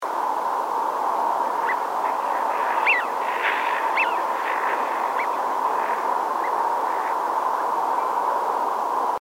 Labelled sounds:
Eurasian Wigeon (Mareca penelope)
- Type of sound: nocturnal flight call
- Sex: female, male
- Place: Great Britain (near Hexham), Northumberland, England, United Kingdom
- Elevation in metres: 150
- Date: 2021-11-04 19:00
- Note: nocmig recording from garden. Telinga stereo Mk2 and parabola. Zoom f4. hpf 750 hz. Normalise to -6 db. Wind light from N, clear, cold (5 deg c). Male and female calls